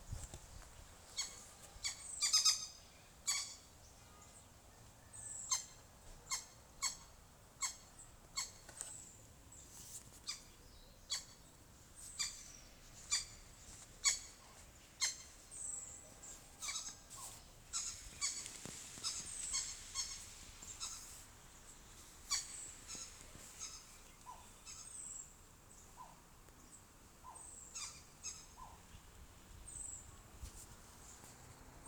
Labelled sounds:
Green Wood Hoopoe (Phoeniculus purpureus)
- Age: adult
- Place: Gwarinpa Estate, Abuja, Federal Capital Territory, Nigeria
- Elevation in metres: 460
- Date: 2021-07-23 16:30